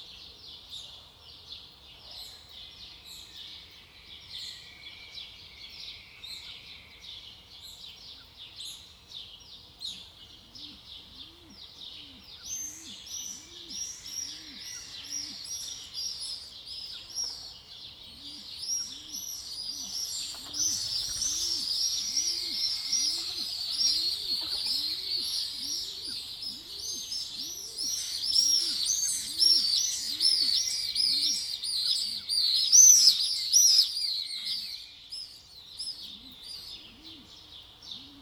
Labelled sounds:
Pallid Swift (Apus pallidus)